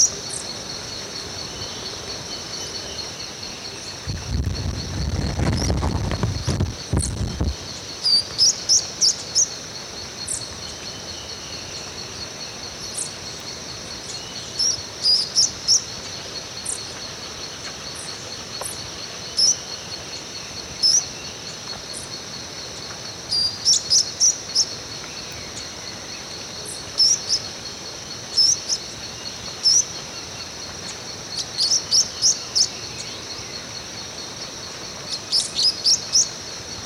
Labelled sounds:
Dusky-billed Parrotlet (Forpus modestus)
- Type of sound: song